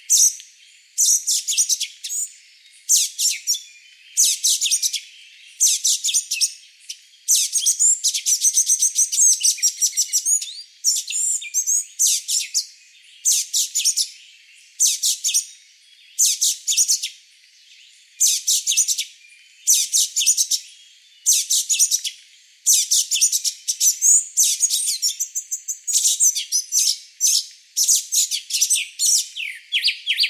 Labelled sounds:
Ochre-breasted Tanager (Chlorothraupis stolzmanni)
- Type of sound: song